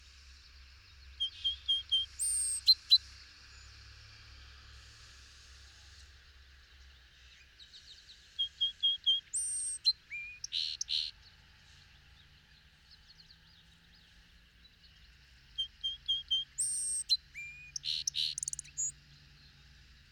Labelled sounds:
Song Sparrow (Melospiza melodia)
- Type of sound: song
- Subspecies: mexicana
- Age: adult
- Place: Iztapalapa (near Ciudad de México), Ciudad de México, Mexico
- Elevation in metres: 2200
- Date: 2021-01-27 09:00